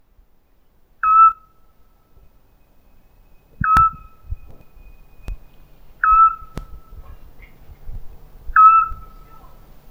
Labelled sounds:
Eurasian Scops Owl (Otus scops)
- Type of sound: song
- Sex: male
- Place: Gliwice, Gliwice, Śląskie, Poland
- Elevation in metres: 240
- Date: 2021-06-08 01:00